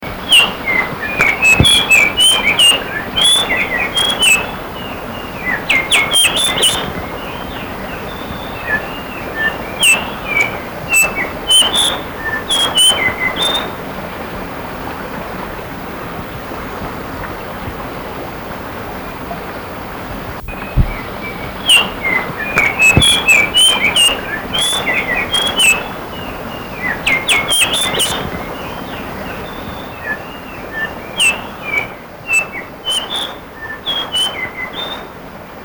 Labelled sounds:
White-browed Shortwing (Brachypteryx montana)
- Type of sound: song
- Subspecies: montana
- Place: Gunung Gede National Park, Java, Indonesia
- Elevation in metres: 1500